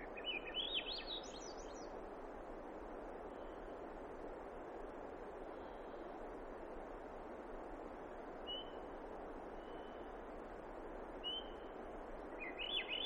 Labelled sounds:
Swainson's Thrush (Catharus ustulatus)
- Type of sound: song